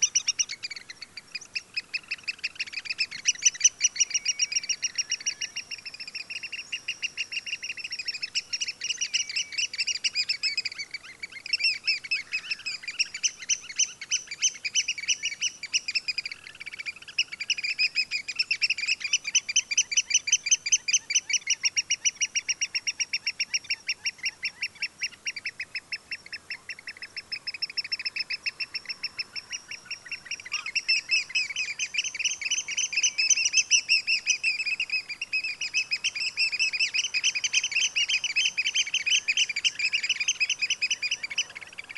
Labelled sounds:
Eurasian Oystercatcher (Haematopus ostralegus)
- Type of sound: flight call